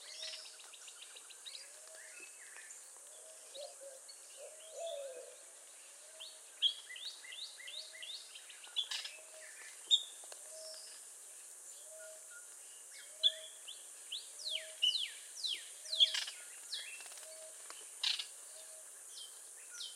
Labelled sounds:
Streak-backed Oriole (Icterus pustulatus)